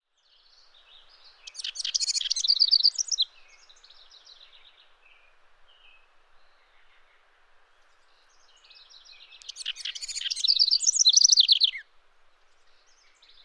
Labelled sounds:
House Wren (Troglodytes aedon)
- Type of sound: song
- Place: United States Poole Power Plant Road, Tioga Pass, California, United States
- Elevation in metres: 2290
- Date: 2008-07-07 11:06